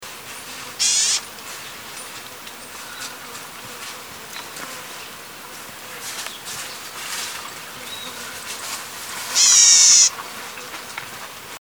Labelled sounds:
White-lored Gnatcatcher (Polioptila albiloris)
- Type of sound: call
- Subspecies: albiloris
- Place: La Ensenada Lodge, Puntarenas, Costa Rica
- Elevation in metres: 20
- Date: 2019-02-06